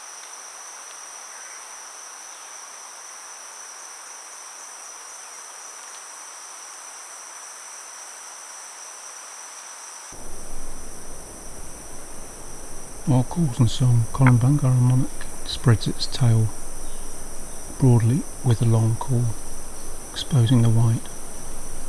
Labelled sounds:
Kolombangara Monarch (Symposiachrus browni)
- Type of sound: song